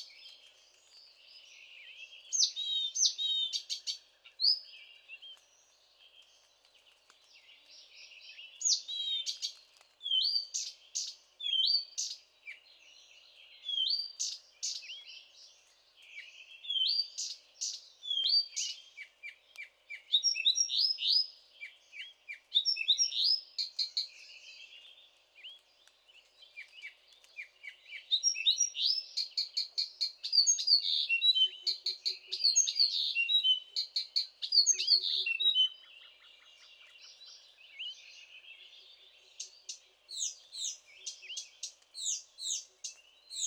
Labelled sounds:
Blyth's Reed Warbler (Acrocephalus dumetorum)
- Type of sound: song